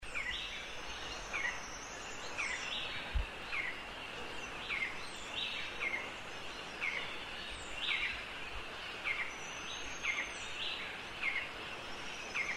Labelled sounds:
Rufous-vented Tapaculo (Scytalopus femoralis)
- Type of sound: song
- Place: Gocta, near Chachapoyas, Amazonas, Peru
- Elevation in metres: 1650
- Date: 2006-05-29 06:30